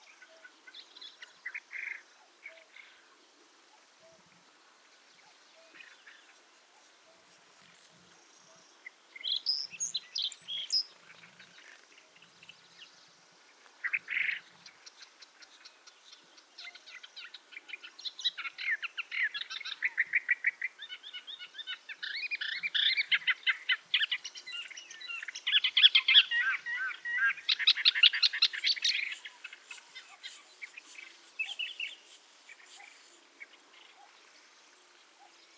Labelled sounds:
Thick-billed Warbler (Arundinax aedon)
- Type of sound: song